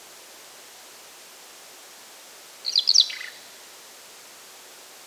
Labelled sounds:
Eurasian Skylark (Alauda arvensis)
- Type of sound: flight call, nocturnal flight call
- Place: Włodawa (near Wlodawa), włodawski, lubelskie, Poland
- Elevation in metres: 170
- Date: 2019-03-20 09:00